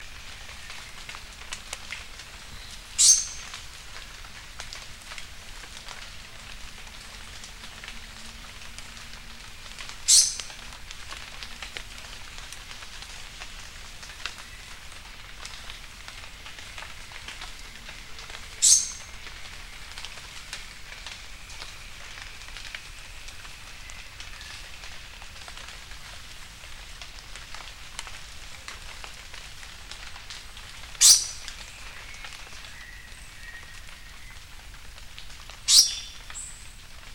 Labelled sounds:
Black-cheeked Gnateater (Conopophaga melanops)
- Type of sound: call
- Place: Ubatuba - Folha Seca road, Sao Paulo, Brazil
- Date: 2004-07-23 07:30
- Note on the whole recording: ID certainty 100%. (Archiv. tape 322 side B track 40 seq. A)